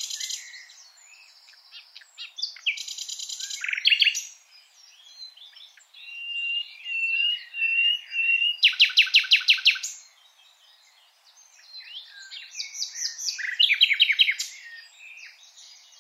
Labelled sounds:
Common Nightingale (Luscinia megarhynchos)
- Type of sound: song